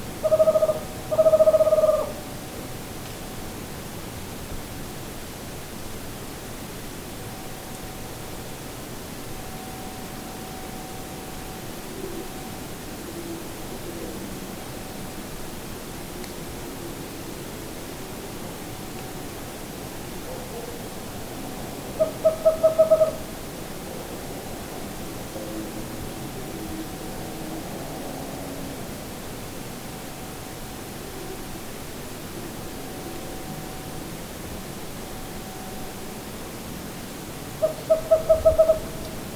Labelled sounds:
Western Screech Owl (Megascops kennicottii)
- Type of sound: call